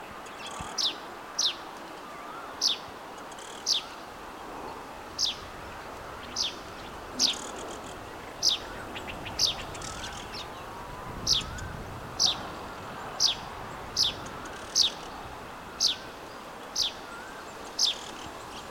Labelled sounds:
Plain-backed Sparrow (Passer flaveolus)
- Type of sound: call
- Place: Tambon Song Khon, Amphoe Kaeng Khoi, Chang Wat Saraburi, Thailand
- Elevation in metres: 50
- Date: 2014-03-10 09:00
- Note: Two birds a few m up in trees, in open fields with scattered trees, behind the temple area